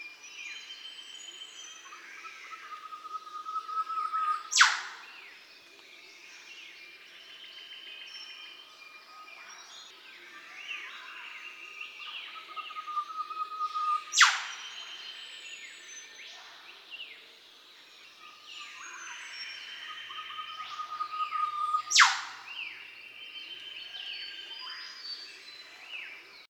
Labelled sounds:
Eastern Whipbird (Psophodes olivaceus)
- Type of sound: song